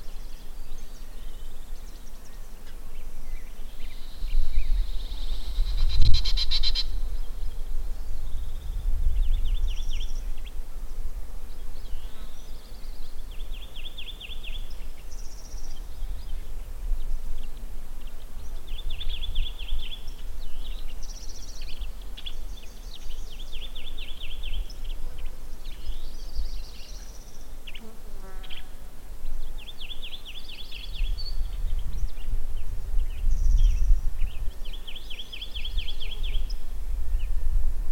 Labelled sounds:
Bewick's Wren (Thryomanes bewickii)
- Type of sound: song